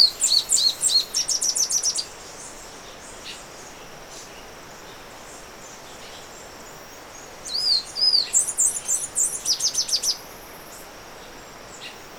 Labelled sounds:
Tricolored Brushfinch (Atlapetes tricolor)
- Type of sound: song